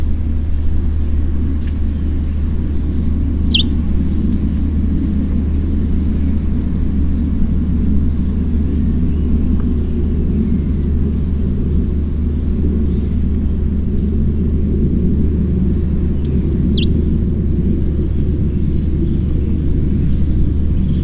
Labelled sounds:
Eurasian Tree Sparrow (Passer montanus)
- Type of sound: call
- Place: Tory Island, County Donegal, County Donegal, Ireland
- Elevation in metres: 10
- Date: 2021-08-27 09:00